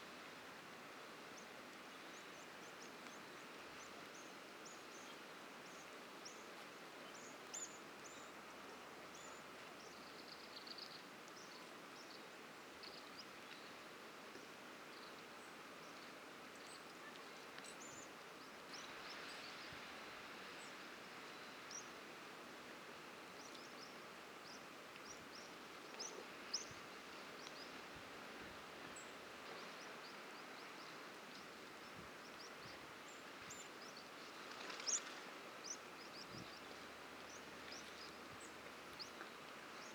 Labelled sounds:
European Rock Pipit (Anthus petrosus)